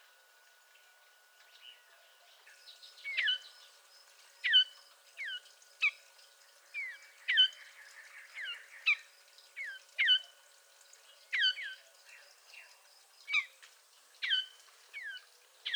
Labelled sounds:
Bullock's Oriole (Icterus bullockii)
- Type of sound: call